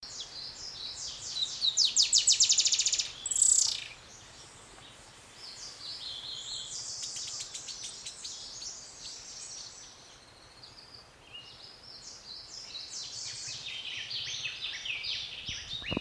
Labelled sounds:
Sao Tome Weaver (Ploceus sanctithomae)
- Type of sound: call
- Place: Bom Successo, Sao Tome
- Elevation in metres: 130
- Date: 2016-08-01 06:09